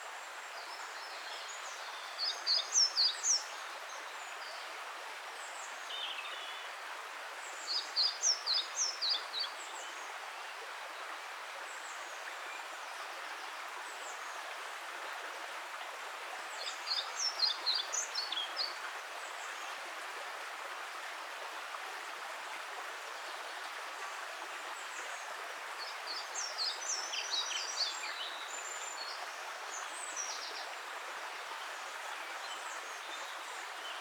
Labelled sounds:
European Pied Flycatcher (Ficedula hypoleuca)
- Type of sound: song
- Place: Llansantffraid (near Pen-y-bont), Powys, Wales, United Kingdom
- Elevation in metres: 150
- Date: 2016-05-02 18:00
- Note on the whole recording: Not modified. About 10ft up, in a sycamore with a stream below